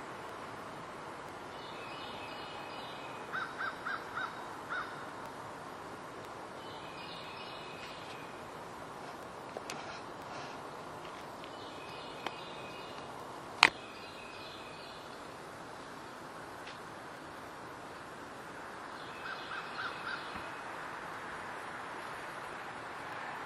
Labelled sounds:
American Crow (Corvus brachyrhynchos)
- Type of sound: call